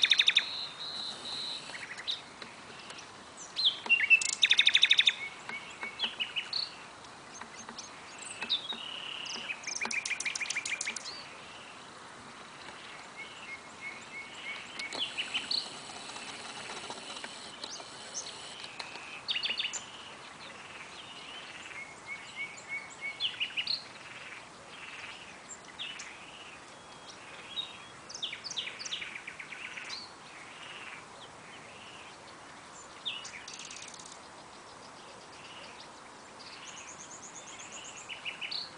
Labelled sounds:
Common Nightingale (Luscinia megarhynchos)
- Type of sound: song